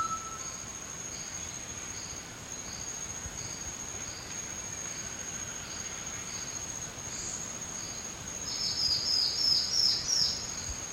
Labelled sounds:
Grey-legged Tinamou (Crypturellus duidae)
- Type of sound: song